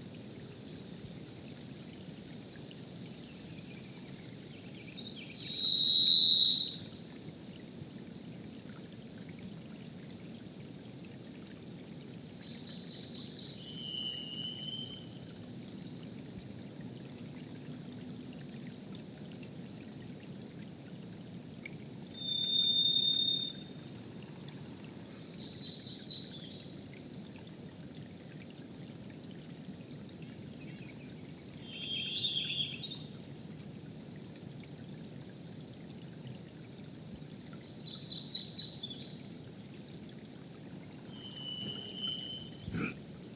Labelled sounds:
Varied Thrush (Ixoreus naevius)
- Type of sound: song